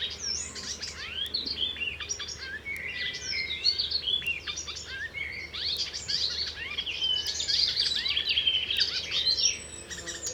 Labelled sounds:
Icterine Warbler (Hippolais icterina)
- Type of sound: song